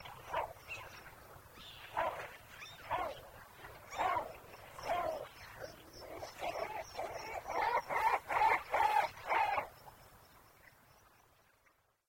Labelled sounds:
Great Black-backed Gull (Larus marinus)
- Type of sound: song
- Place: Uusikaupunki, Southwest Finland, Finland
- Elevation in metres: 10
- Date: 2011-06-17 07:00